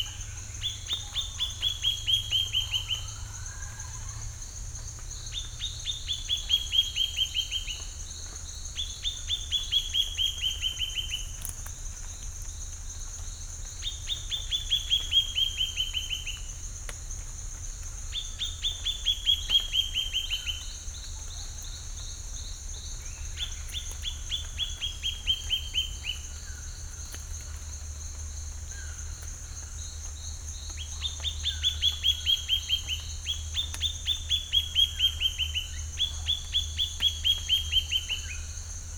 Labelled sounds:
Scaly-throated Leaftosser (Sclerurus guatemalensis)
- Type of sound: song